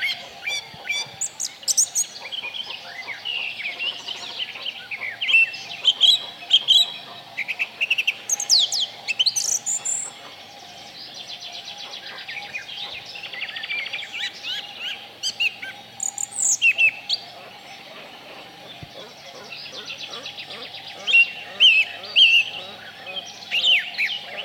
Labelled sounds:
Song Thrush (Turdus philomelos)
- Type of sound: song